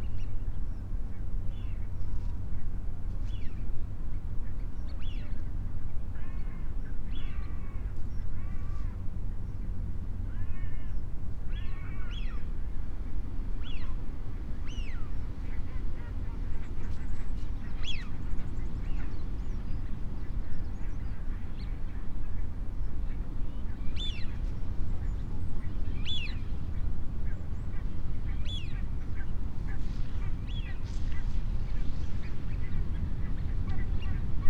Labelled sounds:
Eurasian Wigeon (Mareca penelope)